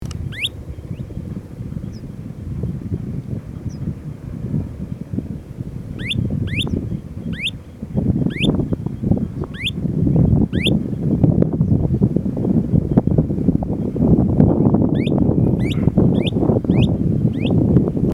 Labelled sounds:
Kentish Plover (Charadrius alexandrinus)
- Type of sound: call
- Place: Jinshitan, Dalian, Liaoning, China
- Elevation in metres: 0
- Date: 2013-06-16 14:00